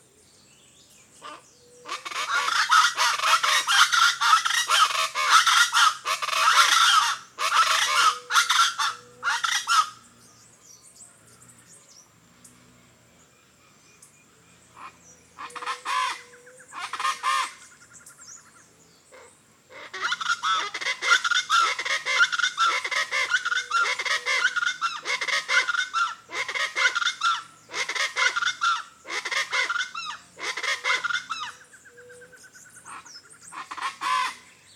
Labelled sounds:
Rufous-vented Chachalaca (Ortalis ruficauda)
- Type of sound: call